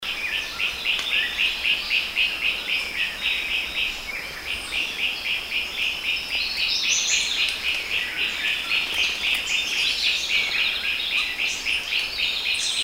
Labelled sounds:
Grey Apalis (Apalis cinerea)
- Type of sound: song
- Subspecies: sclateri
- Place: Mount Cameroon, Cameroon
- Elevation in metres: 1400
- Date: 2012-03-27